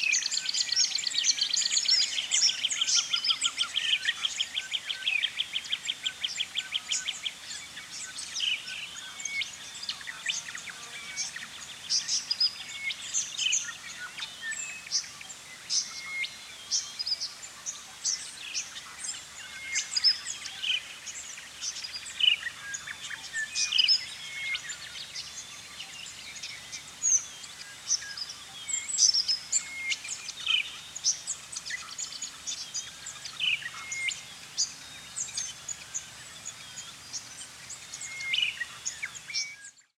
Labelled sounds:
Inland Thornbill (Acanthiza apicalis)